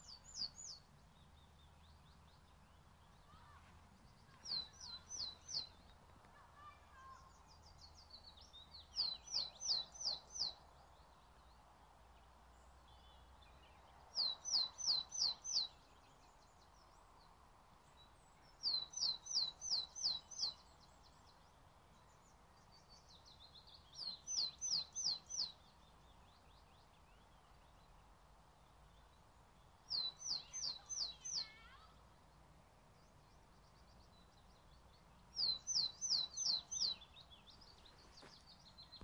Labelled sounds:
Willow Tit (Poecile montanus)
- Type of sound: song